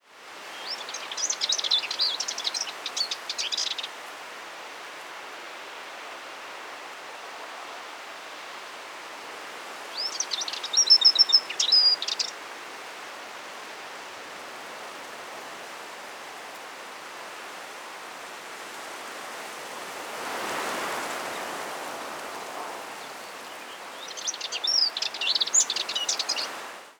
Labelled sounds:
Eastern Subalpine Warbler (Curruca cantillans)
- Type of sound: song
- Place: Estézargues, Gard, Occitanie, France
- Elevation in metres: 130
- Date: 2017-06-04 14:20